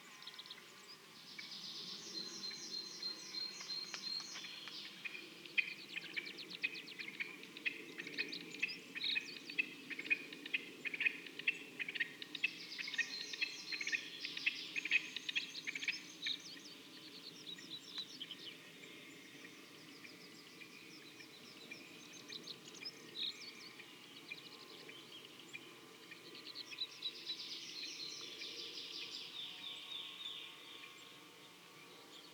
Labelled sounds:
Rock Partridge (Alectoris graeca)
- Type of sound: subsong